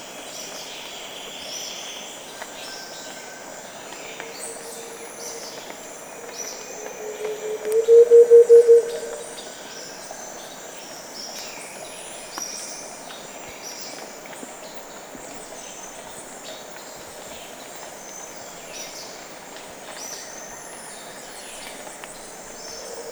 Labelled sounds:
Variegated Antpitta (Grallaria varia)
- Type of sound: canto